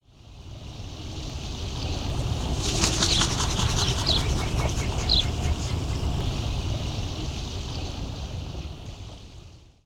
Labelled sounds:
African Sacred Ibis (Threskiornis aethiopicus)
- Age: adult
- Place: Lignana str. Da Crova Tenuta Roncarolo, Provincia di Vercelli, Piemonte, Italy
- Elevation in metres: 140
- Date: 2021-07-04 10:29